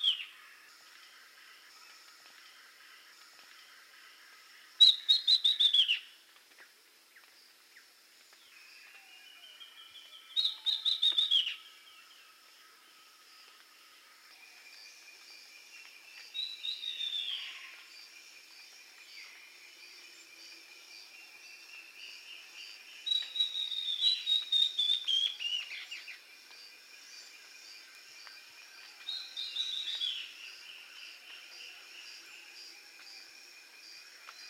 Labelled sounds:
Southern Chestnut-tailed Antbird (Sciaphylax hemimelaena)